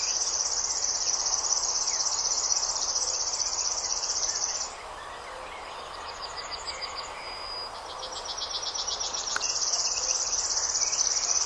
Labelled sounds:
River Warbler (Locustella fluviatilis)
- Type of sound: song